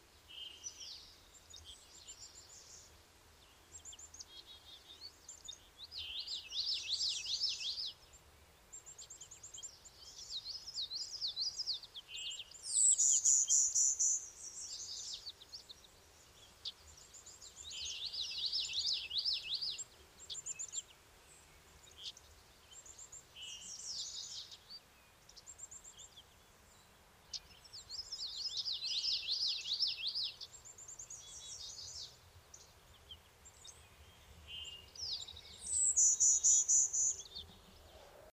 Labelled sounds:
Golden-winged Warbler (Vermivora chrysoptera)
- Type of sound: song